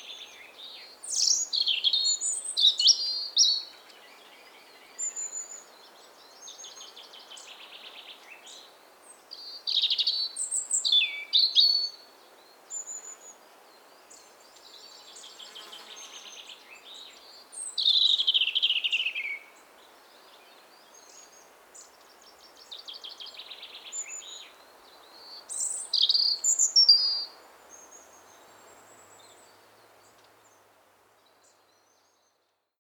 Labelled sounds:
European Robin (Erithacus rubecula)
- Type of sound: song